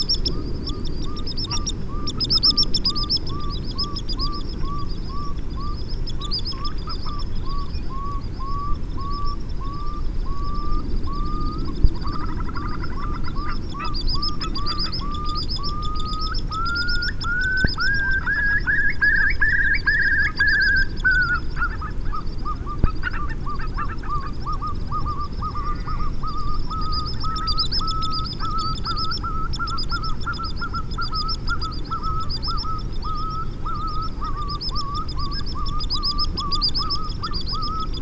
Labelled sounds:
Eurasian Curlew (Numenius arquata)